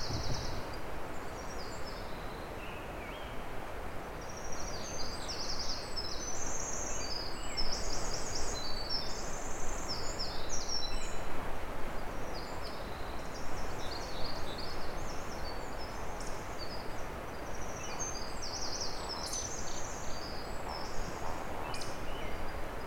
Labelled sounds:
Blakiston's Fish Owl (Bubo blakistoni)
- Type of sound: call